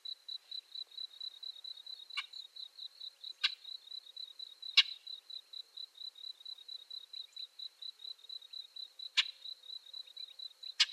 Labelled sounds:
Scott's Oriole (Icterus parisorum)